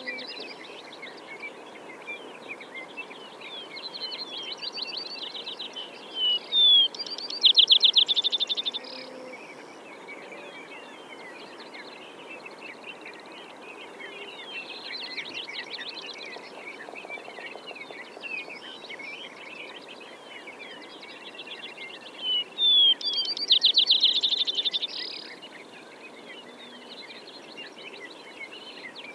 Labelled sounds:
Vesper Sparrow (Pooecetes gramineus)
- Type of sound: song